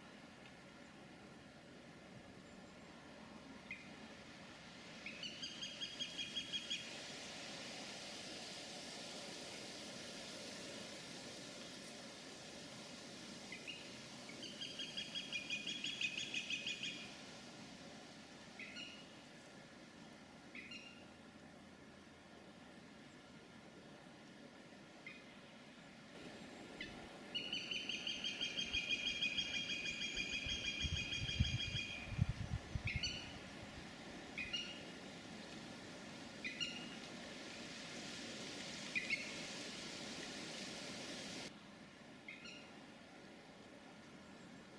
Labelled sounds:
Northern Goshawk (Accipiter gentilis)
- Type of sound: call